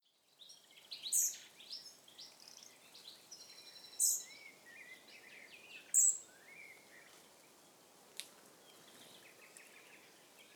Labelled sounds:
Spotted Flycatcher (Muscicapa striata)
- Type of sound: song
- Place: Roquefort-des-Corbières, Aude, Occitanie, France
- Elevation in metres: 70
- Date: 2020-05-22 12:30
- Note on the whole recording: In a small mediterranean pine woodland in the middle of Les Corbières vineyard. High-pass filtered (1000Hz, 6dB)